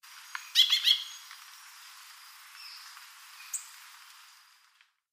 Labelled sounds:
Violaceous Euphonia (Euphonia violacea)
- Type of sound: call, flight call
- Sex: male
- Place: Reserva Ecológica de Guapi Açu (REGUA), RJ, Brazil
- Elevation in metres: 30
- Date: 2015-11-22 10:30
- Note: adult male, flight call high "zit" note at the end